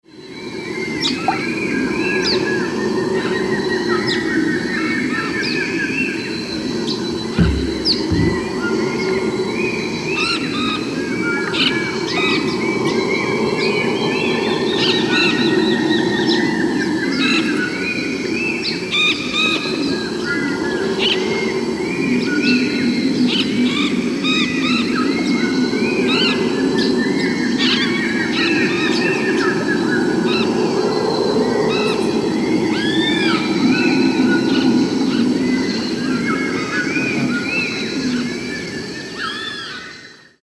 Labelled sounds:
Red-bellied Macaw (Orthopsittaca manilatus)
- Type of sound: flight call
- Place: Orellana: Laguna Añangu ('Napo Wildlife Center'), s-bank Río Napo, Ecuador
- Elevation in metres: 230
- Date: 1995-12-13 6:48